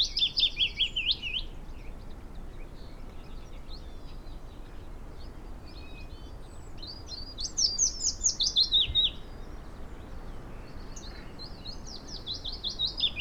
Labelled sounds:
Willow Warbler (Phylloscopus trochilus)
- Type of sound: song